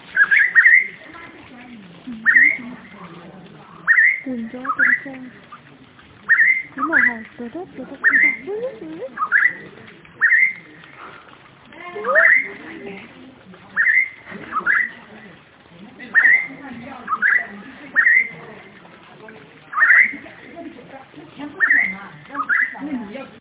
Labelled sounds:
Grey-sided Scimitar Babbler (Erythrogenys swinhoei)